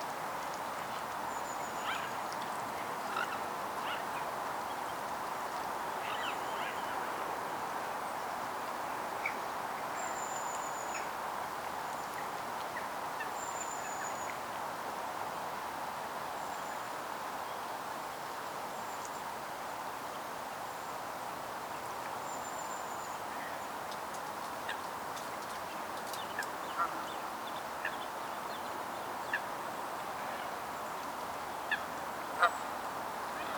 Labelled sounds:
Mute Swan (Cygnus olor)
- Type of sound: call